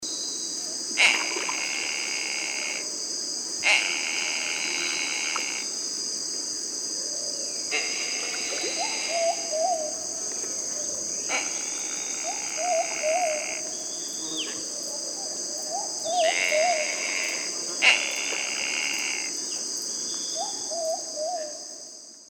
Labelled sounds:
Black-collared Hawk (Busarellus nigricollis)
- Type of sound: call
- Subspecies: nigricollis
- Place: Brazil Rio Javarí, AM. Reserva Natural Palmarí, Brazil
- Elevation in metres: 80
- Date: 2003-09-20 16:01